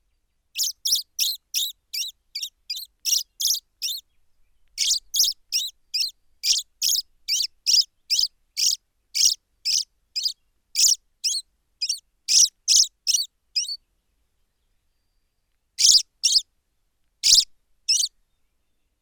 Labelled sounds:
Common Blackbird (Turdus merula)
- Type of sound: alarm call of juvenile
- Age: juvenile
- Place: Balážov potok, Vinohrádok, Slovakia
- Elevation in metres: 150
- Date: 2012-05-12 8:39